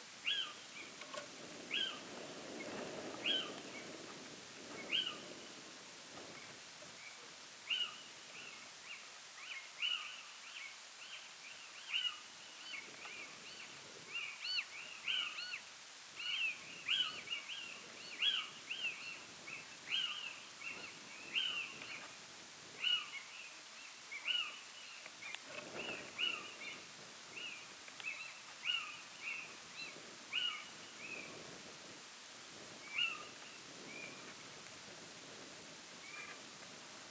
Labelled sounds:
Little Owl (Athene noctua)